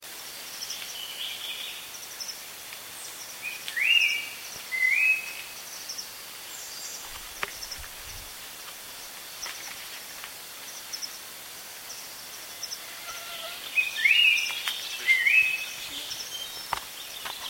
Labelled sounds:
Horsfield's Babbler (Malacocincla sepiaria)
- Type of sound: song
- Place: Baluran National Park, Java, Indonesia
- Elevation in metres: 3